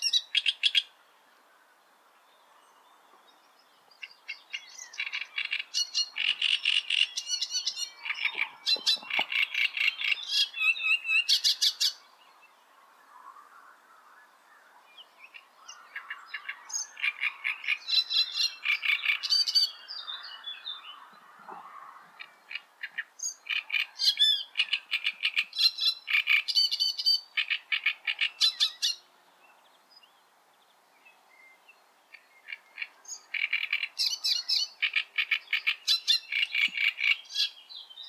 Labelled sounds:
Great Reed Warbler (Acrocephalus arundinaceus)
- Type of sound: song